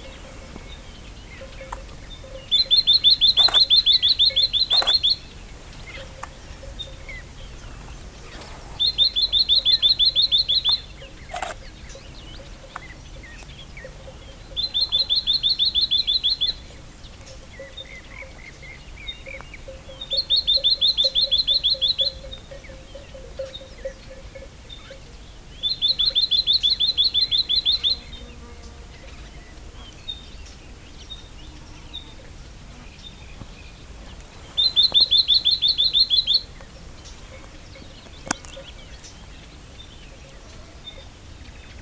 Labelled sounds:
Great Tit (Parus major)
- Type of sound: song